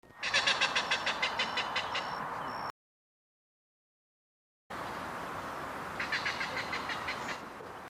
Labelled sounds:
Little Bittern (Ixobrychus minutus)
- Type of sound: call
- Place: parque del alamillo, sevilla, andalucía, Spain
- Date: 2015-10-06